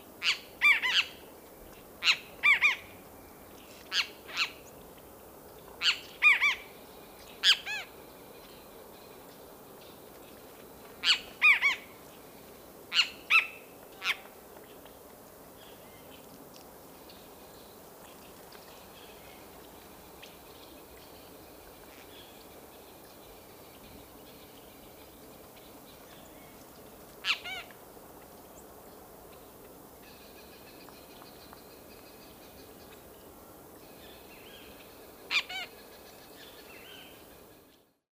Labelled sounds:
Great Kiskadee (Pitangus sulphuratus)
- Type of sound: call